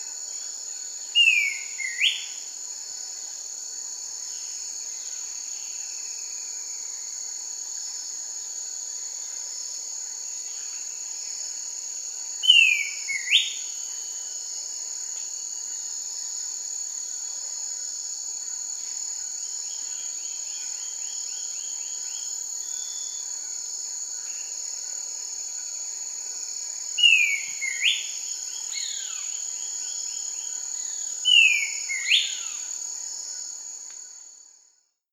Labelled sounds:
Varzea Schiffornis (Schiffornis major)
- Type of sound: song
- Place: Reserva Natural Palmarí, Rio Javarí, AM, Brazil
- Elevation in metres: 80
- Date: 2018-08-09 17:30